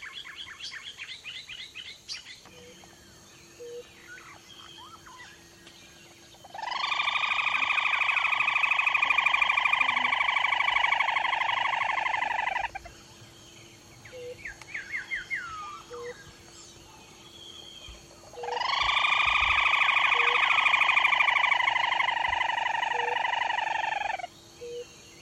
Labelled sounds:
Black-banded Crake (Laterallus fasciatus)
- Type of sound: song